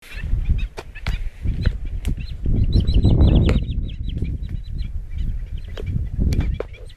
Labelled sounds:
Wood Sandpiper (Tringa glareola)
- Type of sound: call
- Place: Municipality of Žabalj (near Đurđevo), Južnobački okrug, Vojvodina, Serbia
- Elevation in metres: 70
- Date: 2016-05-06 07:30